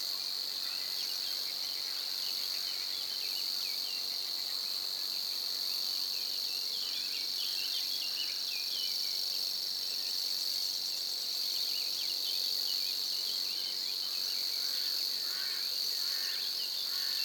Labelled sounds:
Savi's Warbler (Locustella luscinioides)